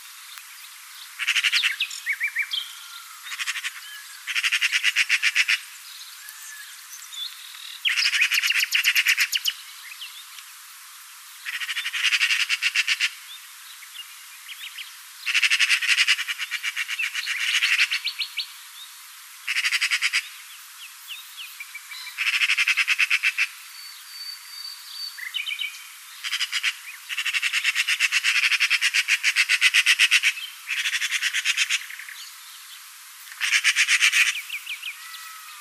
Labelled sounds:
Eurasian Magpie (Pica pica)
- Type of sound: call